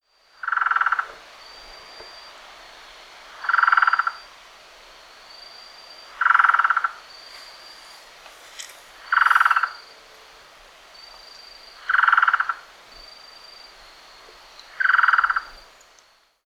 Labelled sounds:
Surucua Trogon (Trogon surrucura)
- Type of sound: call, subsong
- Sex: male
- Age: adult
- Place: Santo Tomé, Corrientes, Argentina
- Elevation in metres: 90
- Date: 2013-08-03 10:00